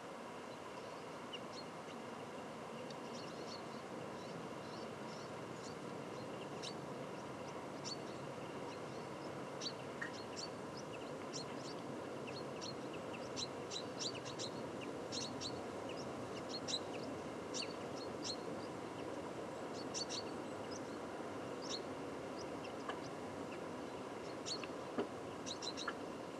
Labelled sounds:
Common Chaffinch (Fringilla coelebs)